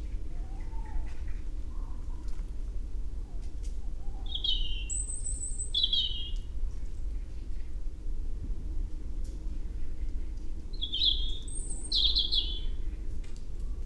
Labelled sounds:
European Robin (Erithacus rubecula)
- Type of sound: song